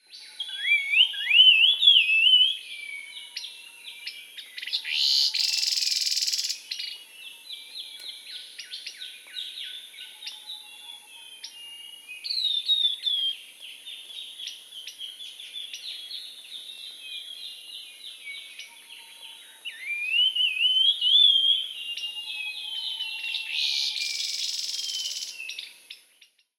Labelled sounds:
Grey-headed Babbler (Stachyris poliocephala)
- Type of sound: call, song
- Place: Trail to Krung Ching Waterfall, Khao Luang National Park, Thailand
- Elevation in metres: 300
- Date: 2016-04-20 08:00